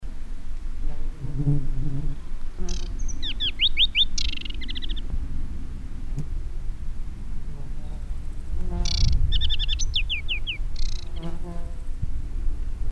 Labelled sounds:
Aquatic Warbler (Acrocephalus paludicola)
- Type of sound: song
- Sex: male
- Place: Ławki Swamp, Biebrza National Park, Podlaskie Voivodeship, Poland
- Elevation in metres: 100
- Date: 2014-07-04 16:30
- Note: habitat: fen with reeds